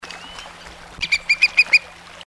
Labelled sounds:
Eurasian Whimbrel (Numenius phaeopus)
- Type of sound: alarm call
- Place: La Ensenada, Costa Rica
- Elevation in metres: 10
- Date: 2014-01-15 10:30
- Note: Given when flushed